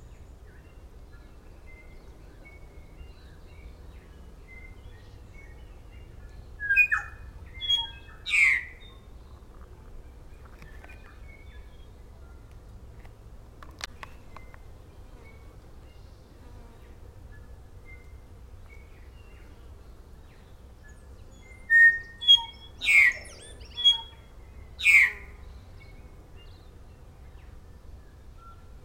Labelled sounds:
New Zealand Bellbird (Anthornis melanura)
- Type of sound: call